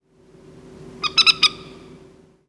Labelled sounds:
Common Moorhen (Gallinula chloropus)
- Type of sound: flight call
- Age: adult
- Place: Nyköping Municipality, Södermanlands län, Sweden
- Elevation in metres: 40
- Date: 2022-05-17 00:40